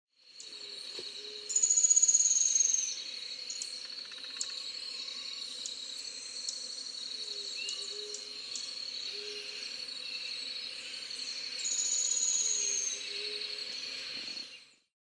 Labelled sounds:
Ocellated Piculet (Picumnus dorbignyanus)
- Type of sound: call
- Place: Calilegua NP, Jujuy, Argentina
- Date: 2013-10-20 07:00
- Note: Also: Yungas Dove